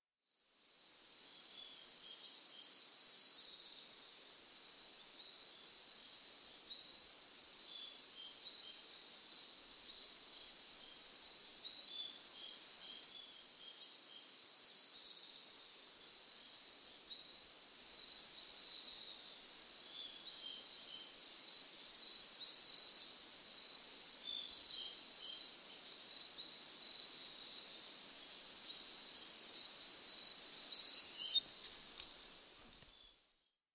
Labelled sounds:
Ash-browed Spinetail (Cranioleuca curtata)
- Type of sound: song
- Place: Manu Andean Slope, Cuzco 1000 -, Peru
- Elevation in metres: 3500
- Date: 2009-07-31 06:15